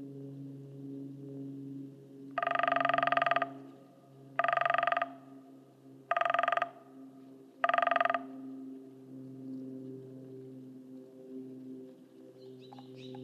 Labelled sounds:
Arizona Woodpecker (Leuconotopicus arizonae)
- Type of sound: drumming